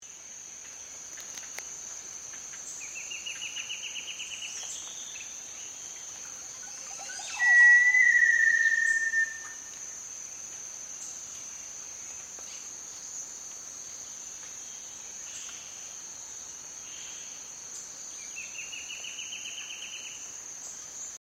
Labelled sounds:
Little Tinamou (Crypturellus soui)
- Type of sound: song
- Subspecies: meserythrus
- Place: Lancetilla Botanical Garden access road, Honduras
- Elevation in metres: 30
- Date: 2013-10-12 06:30